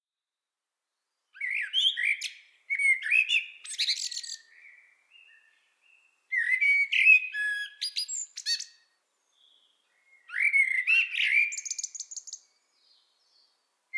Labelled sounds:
Common Blackbird (Turdus merula)
- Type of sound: song
- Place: Essen-Werden, Ruhrgebiet, Nordrhein-Westfalen, Germany
- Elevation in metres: 70
- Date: 2018-03-25 06:09